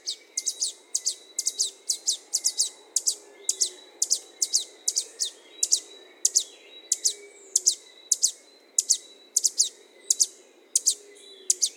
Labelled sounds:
St. Lucia Warbler (Setophaga delicata)
- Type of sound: begging call